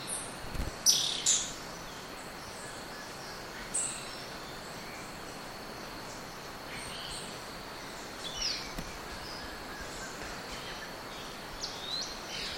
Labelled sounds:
Golden-headed Manakin (Ceratopipra erythrocephala)
- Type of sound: song
- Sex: male
- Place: Bosques de Bavaria, Villavicencio, Meta, Colombia
- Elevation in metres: 650
- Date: 2017-01-20 07:00
- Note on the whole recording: It seems to be wooing a female. I saw booth individuals, male and female. Other unknown species on the background